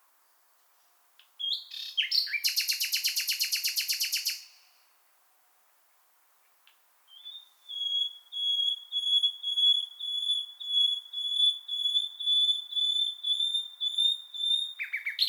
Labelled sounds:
Common Nightingale (Luscinia megarhynchos)
- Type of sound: song